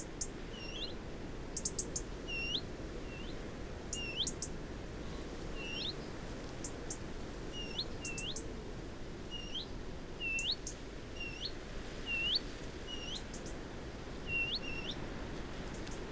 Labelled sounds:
Willow Warbler (Phylloscopus trochilus)
- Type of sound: call